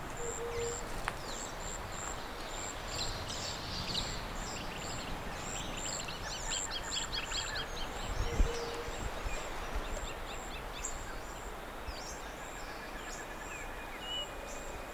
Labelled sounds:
Rufous-fronted Thornbird (Phacellodomus rufifrons)
- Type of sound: alarm-territorial